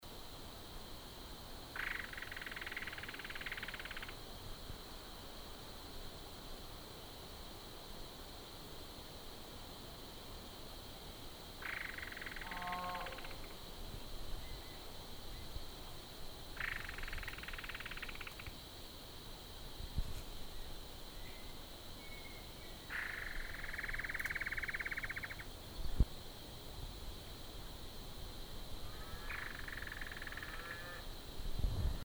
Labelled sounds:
Great Antshrike (Taraba major)
- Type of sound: song
- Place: Campo Avalos, Casco Cambai, Monte Caseros, Corrientes, Argentina
- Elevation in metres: 80
- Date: 2010-08-19